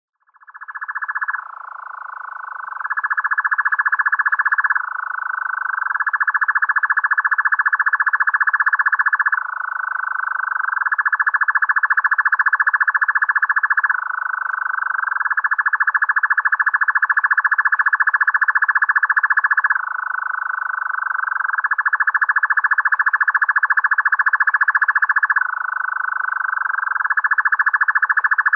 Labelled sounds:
Square-tailed Nightjar (Caprimulgus fossii)
- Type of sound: song
- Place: Mutinondo Wilderness area, Northern Province, Zambia
- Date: 2016-09-14 05:00